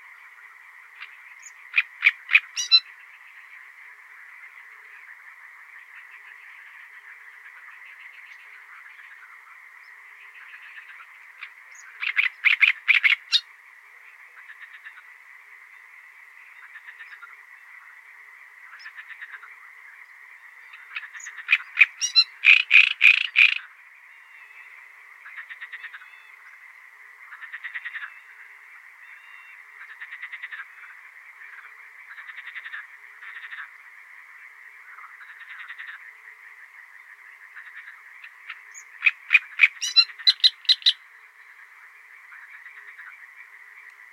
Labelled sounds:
Great Reed Warbler (Acrocephalus arundinaceus)
- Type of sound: song